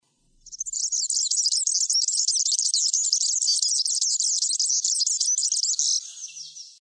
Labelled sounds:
European Serin (Serinus serinus)
- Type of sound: song
- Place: Popůvky, Brno-venkov, Jihomoravský kraj, Czech Republic
- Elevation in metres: 400
- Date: 2019-08-23 11:00